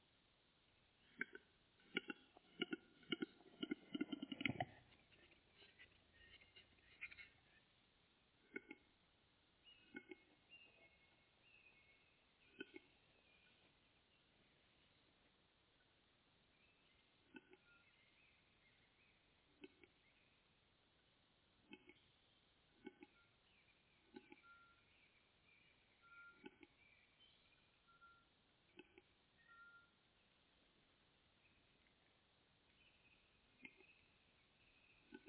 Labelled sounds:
Western Capercaillie (Tetrao urogallus)
- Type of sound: song